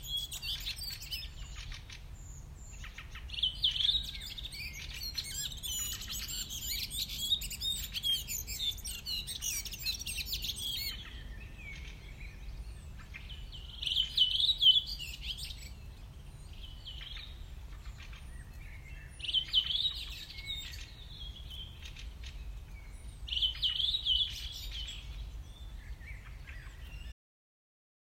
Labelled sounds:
Redwing (Turdus iliacus)
- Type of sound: song